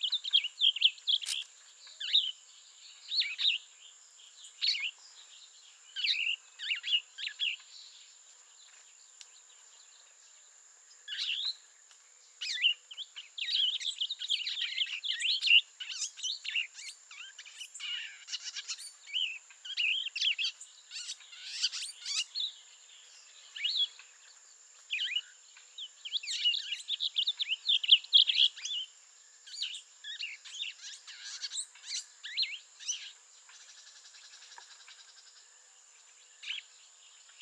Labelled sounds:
Cassin's Vireo (Vireo cassinii)